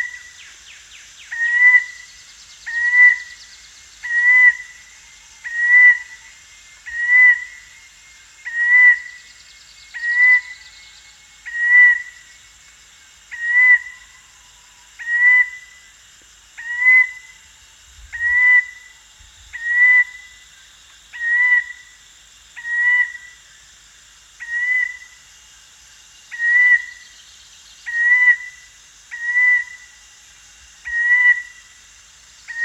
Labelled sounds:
Dark-throated Oriole (Oriolus xanthonotus)
- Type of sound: call